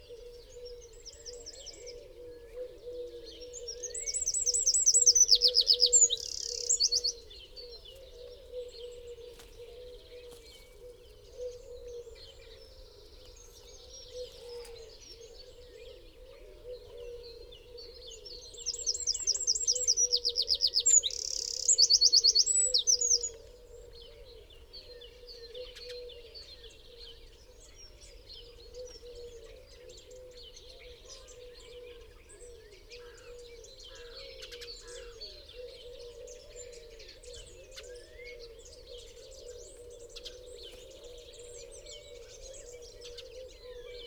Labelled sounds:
Eurasian Wren (Troglodytes troglodytes)
- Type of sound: song
- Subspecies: troglodytes
- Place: Great Britain (near Helperthorpe), North Yorkshire, England, United Kingdom
- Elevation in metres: 80
- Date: 2019-03-23 06:09